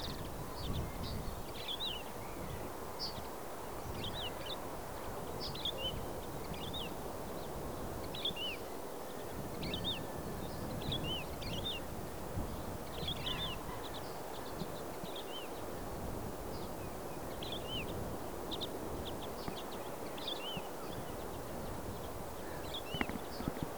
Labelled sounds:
Woodlark (Lullula arborea)
- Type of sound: flight call